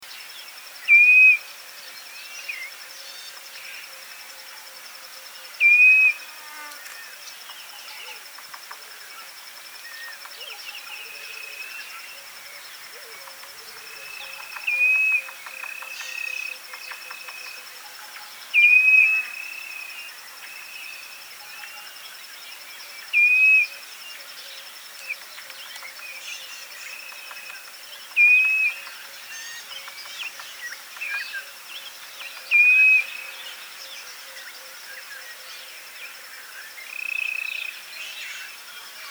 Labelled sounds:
Blue-naped Mousebird (Urocolius macrourus)
- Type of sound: call
- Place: Lake Manyara National Park, Babati, Arusha, Tanzania
- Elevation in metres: 950
- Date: 2017-10-31 12:11